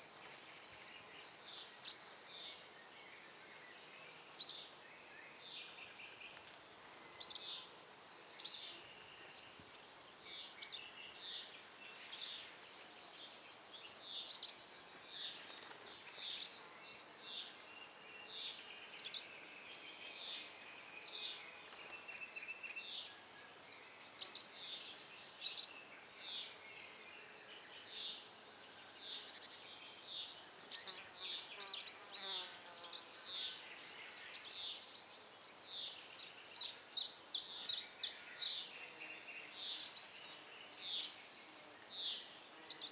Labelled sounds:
Green Warbler (Phylloscopus nitidus)
- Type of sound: call